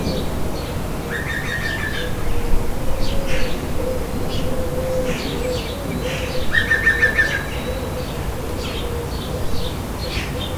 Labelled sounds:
European Green Woodpecker (Picus viridis)
- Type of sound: call
- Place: Amersfoort, Amersfoort, Utrecht, Netherlands
- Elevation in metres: 10
- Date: 2019-06-22 06:55
- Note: Night recording in garden. Bird was calling for more than 5 minutes